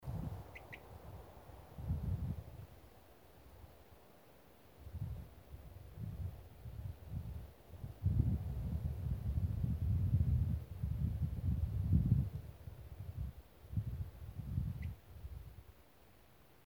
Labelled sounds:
White-tailed Shrike-Tyrant (Agriornis albicauda)
- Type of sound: call, song
- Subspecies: pollens
- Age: adult
- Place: Andes (near Llacao), Cuenca, Azuay, Ecuador
- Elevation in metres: 2500
- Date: 2019-10-20 09:00